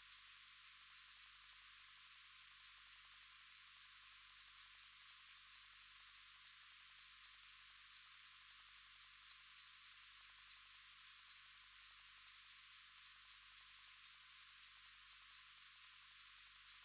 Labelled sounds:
Uromenus maroccanus
- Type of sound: calling song